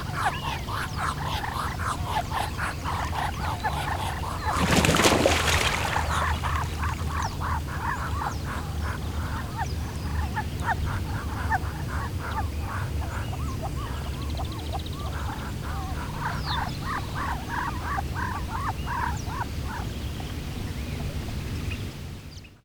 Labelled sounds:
Muscovy Duck (Cairina moschata)
- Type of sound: call